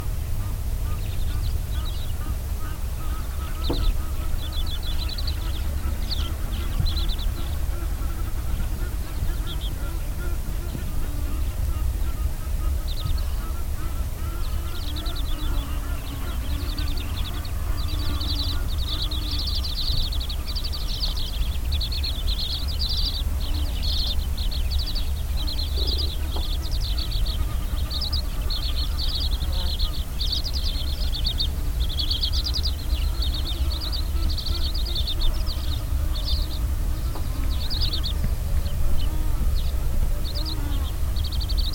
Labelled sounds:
Pink-billed Lark (Spizocorys conirostris)
- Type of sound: flight call
- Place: Molemole Local Municipality (near Morowe), Central, Limpopo, South Africa
- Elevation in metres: 1100
- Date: 2016-08-20 11:00